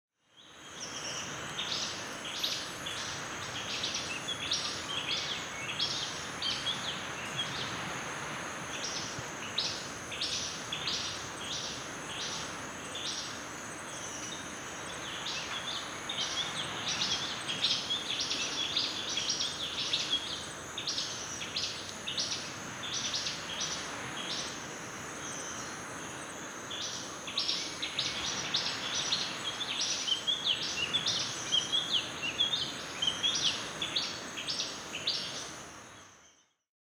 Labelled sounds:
Dusky Myzomela (Myzomela obscura)
- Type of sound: song
- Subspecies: harterti
- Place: Russell River NP, Queensland, Australia
- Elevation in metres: 10
- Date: 2020-01-21 06:30